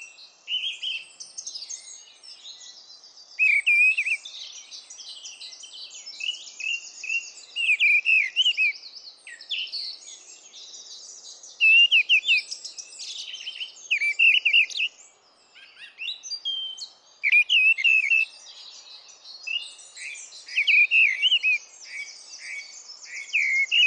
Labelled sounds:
Mistle Thrush (Turdus viscivorus)
- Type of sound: song